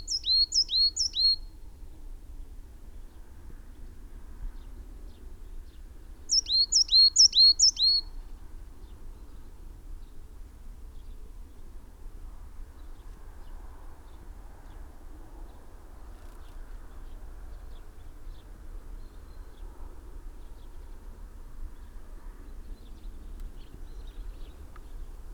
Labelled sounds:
Coal Tit (Periparus ater)
- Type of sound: song